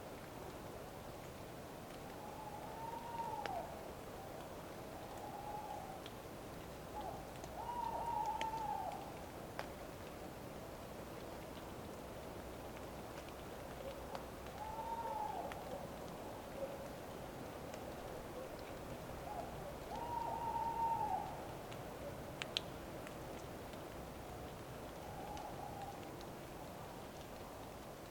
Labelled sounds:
Tawny Owl (Strix aluco)
- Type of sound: song